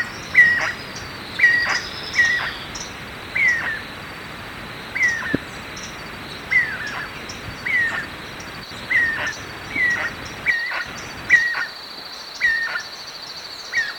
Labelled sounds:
Red-faced Guan (Penelope dabbenei)
- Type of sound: call